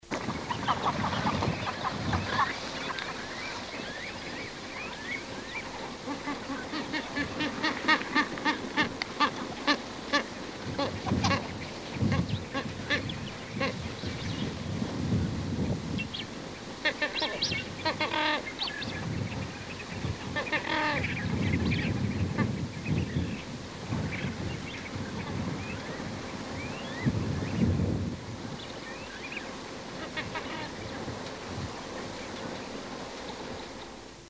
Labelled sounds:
Upland Goose (Chloephaga picta)
- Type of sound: call
- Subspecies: picta
- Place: Santa Cruz: near n side of Lago Cardiel, Argentina
- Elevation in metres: 700
- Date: 1984-02-19